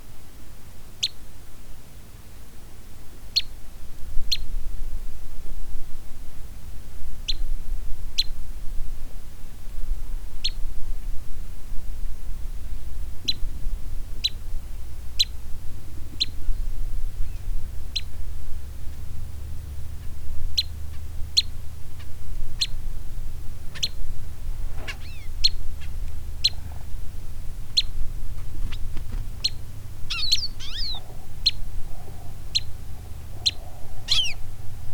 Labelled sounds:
Cordilleran Canastero (Asthenes modesta)
- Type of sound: call
- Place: Sajama NP, Oruro, BO, Bolivia
- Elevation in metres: 4300
- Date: 2005-12-08 07:34
- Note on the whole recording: Habitat: Polylepis. Weather: Clear, sunny. Distance to observer: 15m. Id-ed by: Sight. Sex of main vocalizer: ?. Number vocalizing: 1